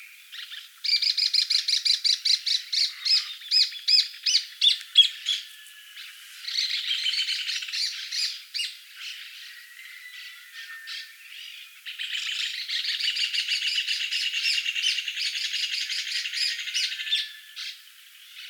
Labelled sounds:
Rufous Hornero (Furnarius rufus)
- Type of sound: duet, song
- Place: José de la Quintana, Santa María, Córdoba, Argentina
- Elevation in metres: 500
- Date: 2023-07-28 09:30